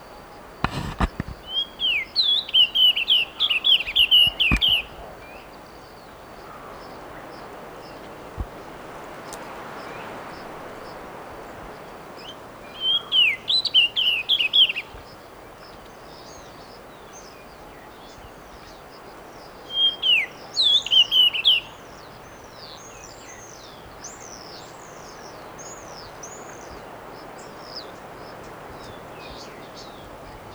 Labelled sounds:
Heuglin's White-eye (Zosterops poliogastrus)
- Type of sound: song
- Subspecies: kulalensis
- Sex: male
- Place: Mount Kulal (near Gatab), Loiyangalani, Marsabit County, Kenya
- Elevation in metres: 1800
- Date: 2023-05-05 18:30
- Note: This bird was singing spontaneously from some stout juniper trees. It was a cool but sunny evening with light breeze. The bird sang aggressively and nonstop for about 5min